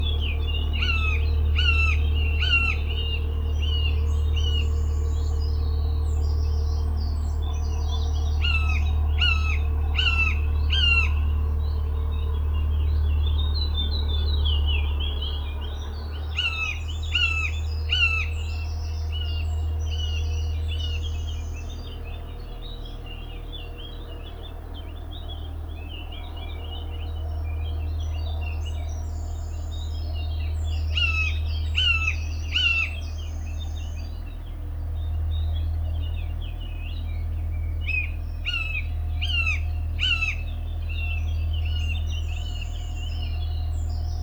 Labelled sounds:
Common Buzzard (Buteo buteo)
- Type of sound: begging call
- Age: juvenile
- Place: Pergine Valsugana (near Vigalzano), Provincia di Trento, Trentino-Alto Adige, Italy
- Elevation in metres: 500
- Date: 2018-07-10 06:25
- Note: Two juveniles calling out of the nest with an adult flying nearby